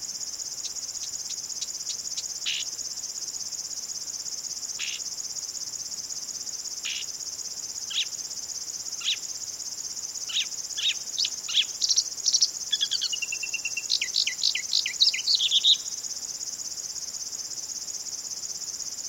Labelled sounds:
Marsh Warbler (Acrocephalus palustris)
- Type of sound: song